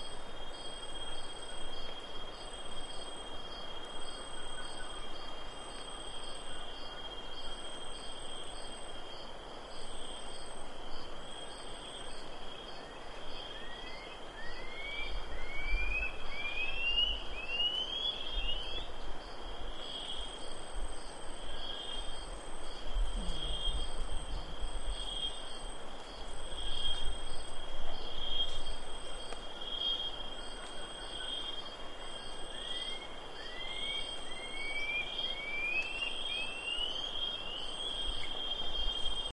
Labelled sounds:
Red-throated Piping Guan (Pipile cujubi)
- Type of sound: song